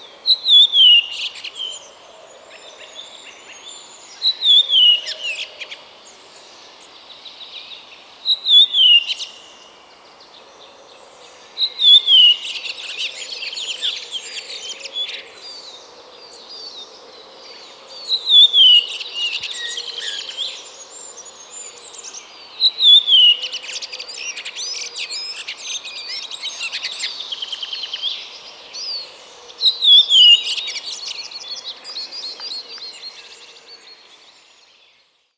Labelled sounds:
Redwing (Turdus iliacus)
- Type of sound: song